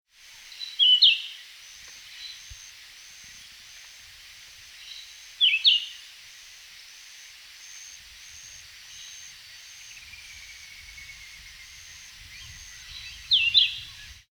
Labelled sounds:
Chivi Vireo (Vireo chivi)
- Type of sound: song
- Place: Explornapo, Loreto, Peru
- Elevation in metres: 120
- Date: 2010-07-27 10:30